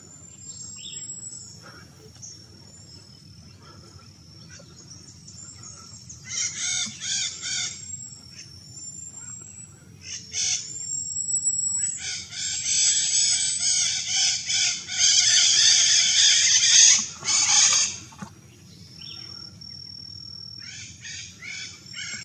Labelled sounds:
Red-shouldered Macaw (Diopsittaca nobilis)
- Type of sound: call